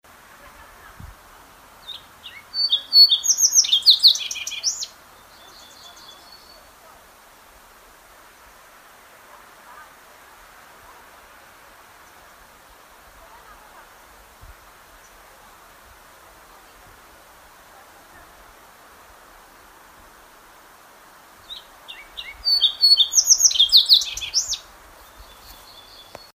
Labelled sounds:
Thick-billed Fox Sparrow (Passerella megarhyncha)
- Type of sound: song
- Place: Mariposa County, California, United States
- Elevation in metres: 2600
- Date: 2016-07-01 14:00
- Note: About 25ft up in a large pine tree. Amplified and high pass filter with Audacity